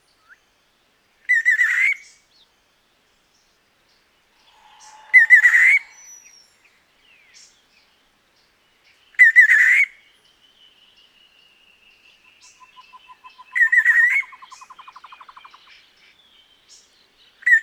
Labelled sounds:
Watkins's Antpitta (Grallaria watkinsi)
- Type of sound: call